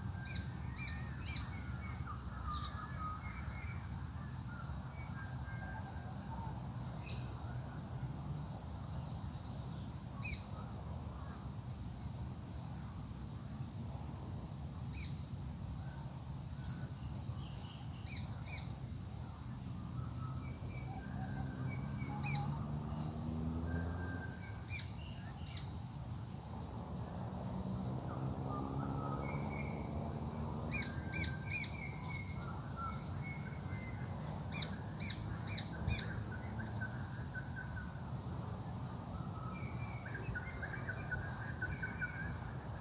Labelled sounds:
White-throated Honeyeater (Melithreptus albogularis)
- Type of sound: song